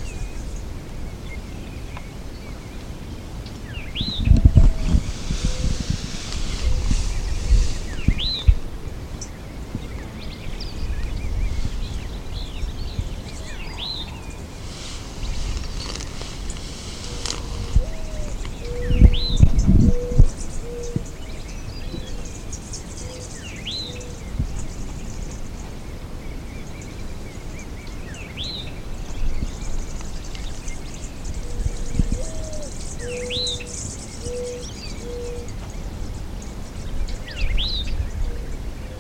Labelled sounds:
White-eyed Vireo (Vireo griseus)
- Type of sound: song